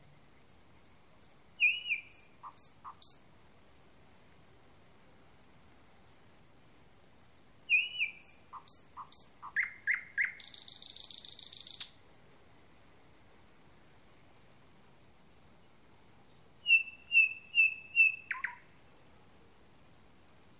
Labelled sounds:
Thrush Nightingale (Luscinia luscinia)
- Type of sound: song
- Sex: male
- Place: Gmina Dubicze Cerkiewne (near Witowo), hajnowski, podlaskie, Poland
- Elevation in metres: 150
- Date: 2015-06-04 00:00